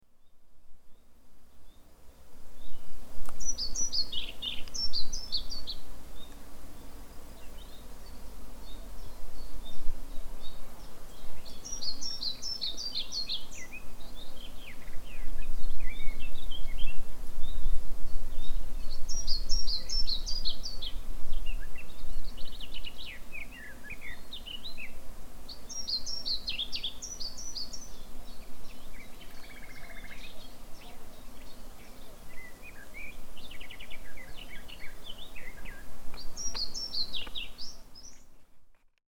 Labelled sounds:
European Pied Flycatcher (Ficedula hypoleuca)
- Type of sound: song
- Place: Mandagout, Gard, Occitanie, France
- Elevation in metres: 1000
- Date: 2017-05-24 15:30